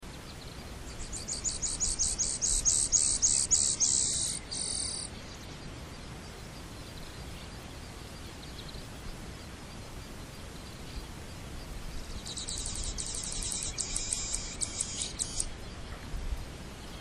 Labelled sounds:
Grassland Yellow Finch (Sicalis luteola)
- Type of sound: song
- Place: Banhado do Maçarico region, Rio Grande, Rio Grande do Sul, Brazil
- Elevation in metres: 8
- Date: 2011-10-06 09:00